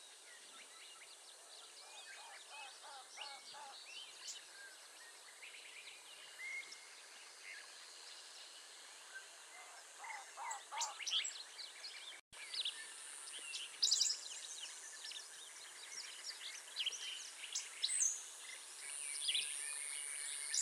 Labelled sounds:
Five-striped Sparrow (Amphispizopsis quinquestriata)
- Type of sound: song